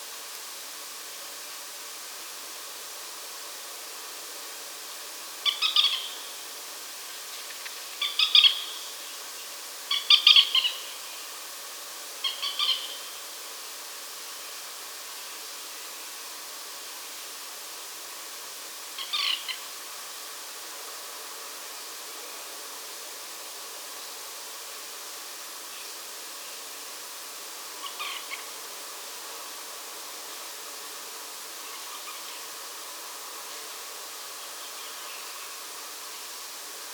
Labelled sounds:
Common Moorhen (Gallinula chloropus)
- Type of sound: nocturnal flight call
- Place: Premià de Mar, Spain
- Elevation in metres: 0
- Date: 2021-04-18 01:00